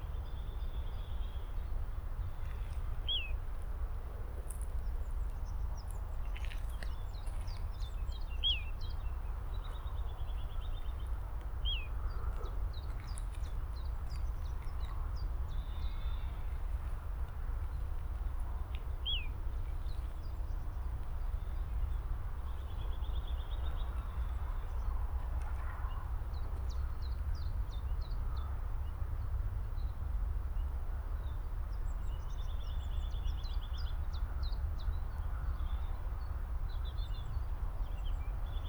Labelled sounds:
Little Ringed Plover (Charadrius dubius)